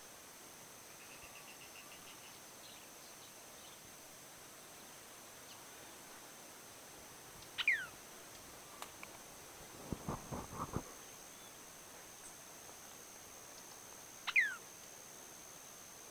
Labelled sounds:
Large Elaenia (Elaenia spectabilis)
- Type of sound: call